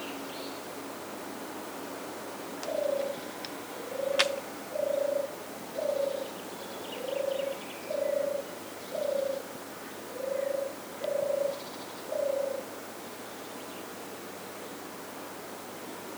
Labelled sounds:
European Turtle Dove (Streptopelia turtur)
- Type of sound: song